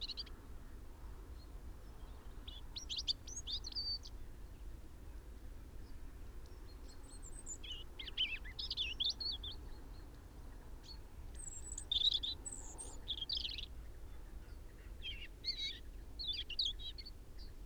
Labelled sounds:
European Robin (Erithacus rubecula)
- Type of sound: song
- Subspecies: melophilus
- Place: Ryedale District (near West Lutton), North Yorkshire, England, United Kingdom
- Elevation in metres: 100
- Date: 2022-01-26 08:25